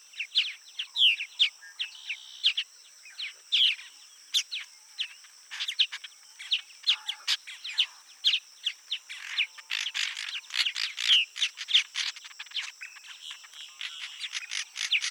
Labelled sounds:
Purple Martin (Progne subis)
- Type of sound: call